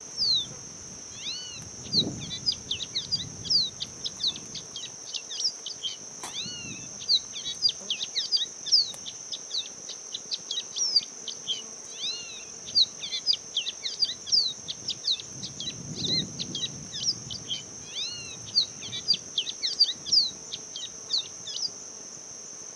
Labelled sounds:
Tawny-bellied Seedeater (Sporophila hypoxantha)
- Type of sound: song
- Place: Tibagi, Paraná, Brazil
- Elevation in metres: 1100
- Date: 2019-01-26 11:00